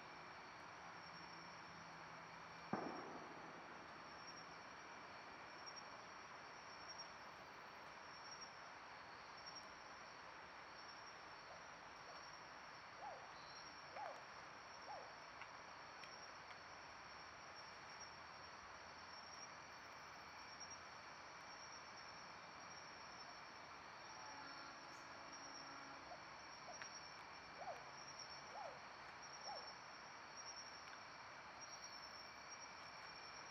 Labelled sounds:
Mottled Owl (Strix virgata)
- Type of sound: song